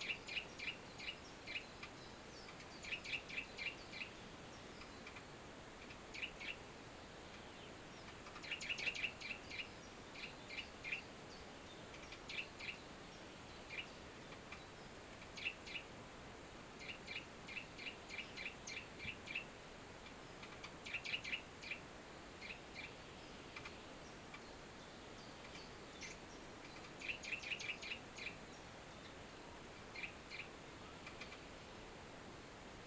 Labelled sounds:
Eurasian Tree Sparrow (Passer montanus)
- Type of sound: alarm call